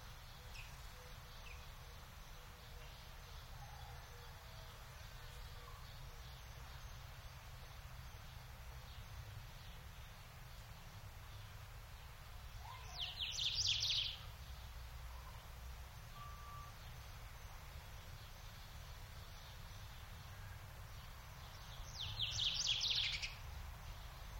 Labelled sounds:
House Bunting (Emberiza sahari)
- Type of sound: song